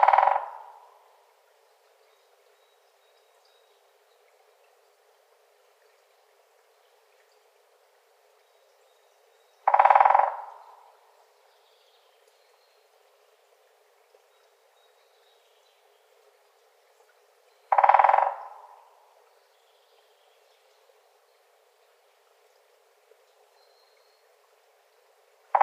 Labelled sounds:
Great Spotted Woodpecker (Dendrocopos major)
- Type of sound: drumming